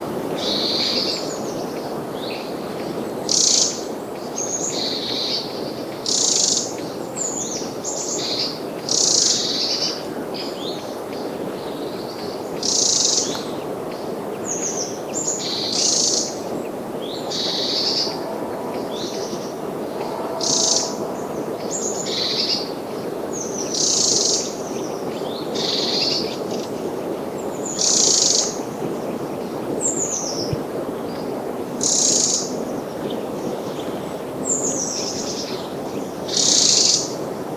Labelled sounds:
Eurasian Wren (Troglodytes troglodytes)
- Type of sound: alarm call
- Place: h Germany Augsburg - Siebentischwald - Mondschein Geräumt
- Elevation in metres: 500
- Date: 2012-09-08 08:00